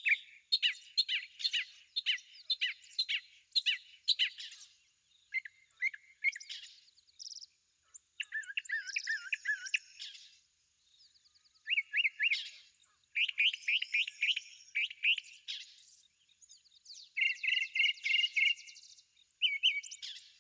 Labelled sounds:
Northern Mockingbird (Mimus polyglottos)
- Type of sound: song